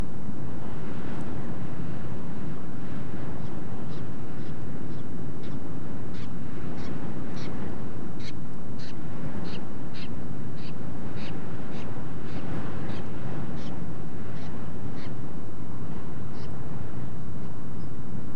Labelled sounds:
Common Snipe (Gallinago gallinago)
- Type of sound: nocturnal flight call
- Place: Tory Island, County Donegal, County Donegal, Ireland
- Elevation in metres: 10
- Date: 2021-10-30 03:00